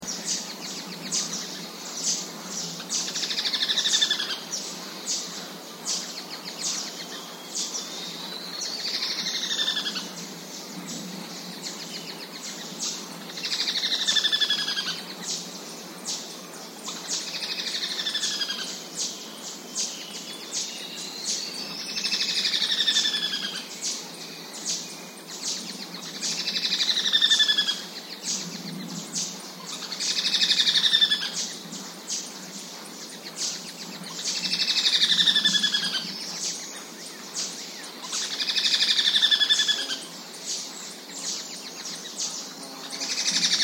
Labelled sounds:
Striped Treehunter (Thripadectes holostictus)
- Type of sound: song
- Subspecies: moderatus
- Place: Old rd Cochabamba - V. Tunari, Camp 3; Carrasco NP, Cochabamba, Bolivia
- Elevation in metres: 1500
- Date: 1996-08-23 6:14